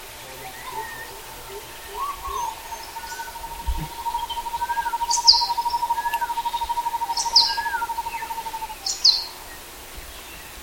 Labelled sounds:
Asian Barred Owlet (Glaucidium cuculoides)
- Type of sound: call, song
- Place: Tmat Boey, Preah Vihear Province, Cambodia
- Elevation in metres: 70
- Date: 2015-02-06 19:00